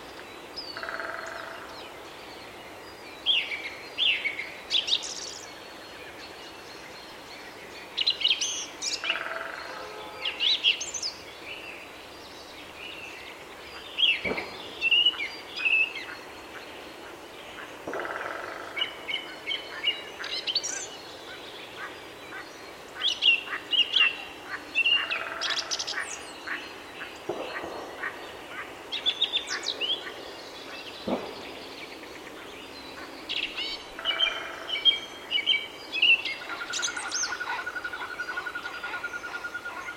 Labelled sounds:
Song Thrush (Turdus philomelos)
- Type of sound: song